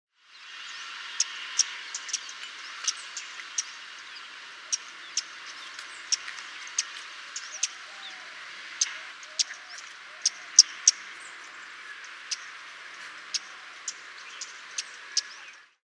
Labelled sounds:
Pale-billed Flowerpecker (Dicaeum erythrorhynchos)